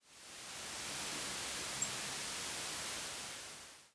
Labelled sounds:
Song Thrush (Turdus philomelos)
- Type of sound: nocturnal flight call
- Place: Urbanização Mato Santo Espírito, Tavira, Faro, Portugal
- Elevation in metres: 30
- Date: 2020-10-16 04:32
- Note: Recorder: Zoom H1n Windscreen: Zoom WSU-1 Editing: Audacity (High-pass filter 3750Hz/6dB, sound normalized to -3dB)